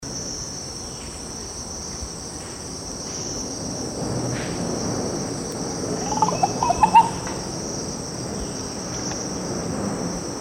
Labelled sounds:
Green Oropendola (Psarocolius viridis)
- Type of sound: call
- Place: AM Ecuador Orellana: 'Maxus' road km 37 (27 km SSE Pompeya)
- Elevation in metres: 250
- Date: 1994-07-13